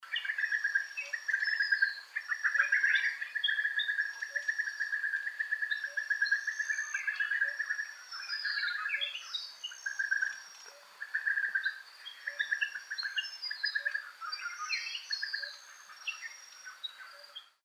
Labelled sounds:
Speckled Tinkerbird (Pogoniulus scolopaceus)
- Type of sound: song
- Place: northern section along road, Kibale Forest, W Uganda, Uganda
- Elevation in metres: 1400
- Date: 2015-03-06 08:31